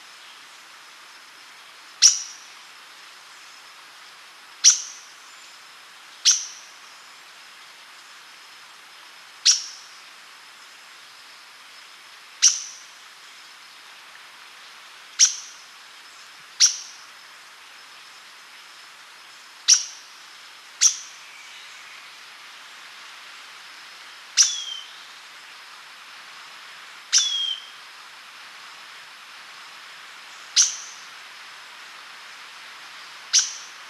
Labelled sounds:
Black-tailed Leaftosser (Sclerurus caudacutus)